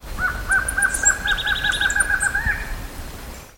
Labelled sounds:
Streak-backed Antshrike (Thamnophilus insignis)
- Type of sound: song
- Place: La Escalera, Bolívar, Venezuela
- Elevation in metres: 1400
- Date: 2015-02-09 06:30